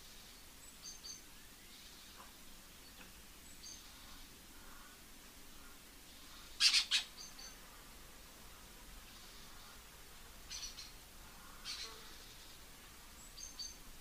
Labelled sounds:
Lesser Kestrel (Falco naumanni)